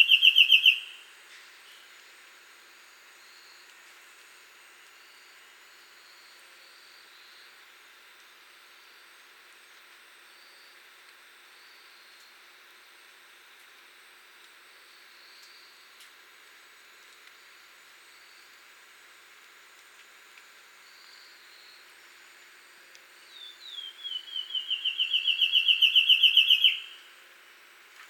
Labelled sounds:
Riverbank Warbler (Myiothlypis rivularis)
- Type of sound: song